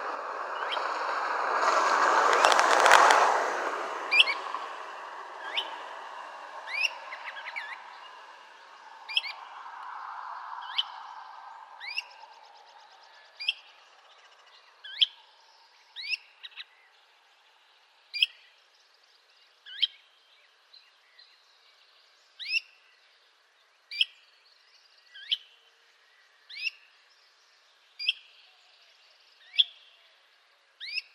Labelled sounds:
Nutting's Flycatcher (Myiarchus nuttingi)
- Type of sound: dawn song